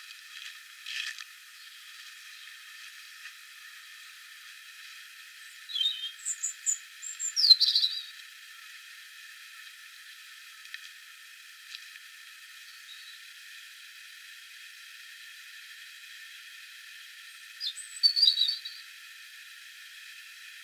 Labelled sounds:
European Robin (Erithacus rubecula)
- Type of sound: song